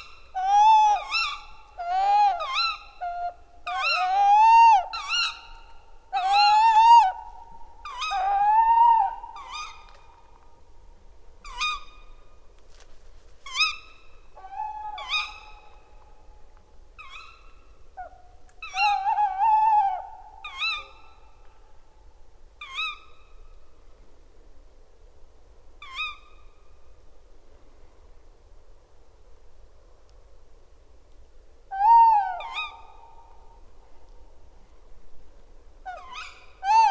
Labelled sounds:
Tawny Owl (Strix aluco)